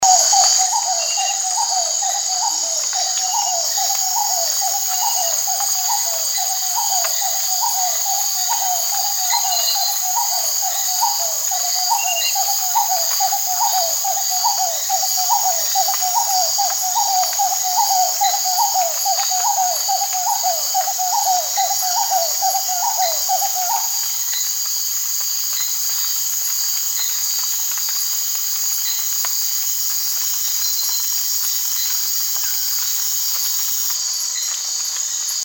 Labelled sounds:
Marbled Wood Quail (Odontophorus gujanensis)
- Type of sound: duet, song
- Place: Sacha Lodge, Sucumbios, Ecuador
- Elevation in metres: 250
- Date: 2009-02-22 18:35
- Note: Response to playback from roosting pair, seen perched about 2.5m up off ground in understory of occasionally-flooded forest. Start of duet cut off